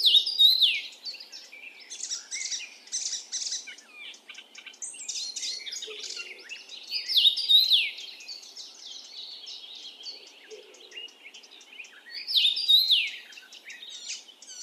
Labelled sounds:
Common Rosefinch (Carpodacus erythrinus)
- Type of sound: song